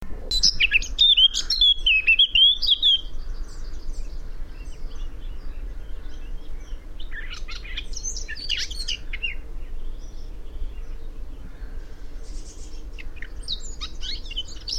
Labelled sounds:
Eurasian Blackcap (Sylvia atricapilla)
- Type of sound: mimicry/imitation, song
- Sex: male
- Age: adult
- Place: Bazoncourt, Moselle, Grand Est, France
- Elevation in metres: 220
- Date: 2020-04-12 10:30